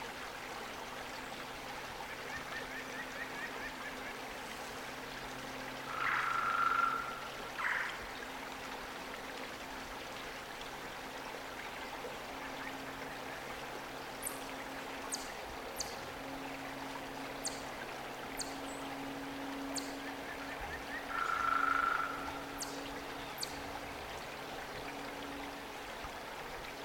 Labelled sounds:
Hairy Woodpecker (Leuconotopicus villosus)
- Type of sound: drumming